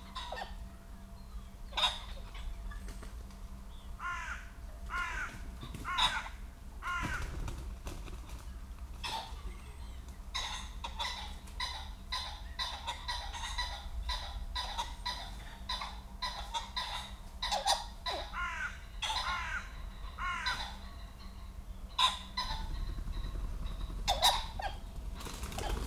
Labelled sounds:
Common Pheasant (Phasianus colchicus)